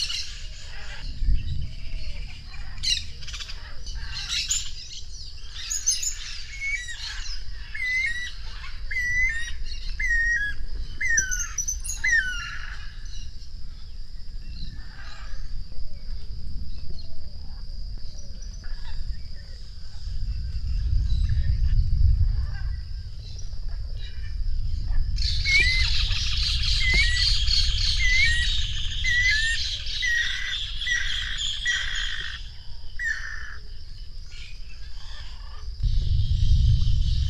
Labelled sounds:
Guira Cuckoo (Guira guira)